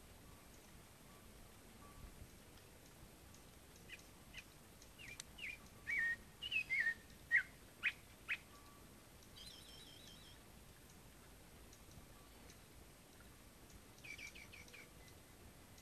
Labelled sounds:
Rufous-bellied Thrush (Turdus rufiventris)
- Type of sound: song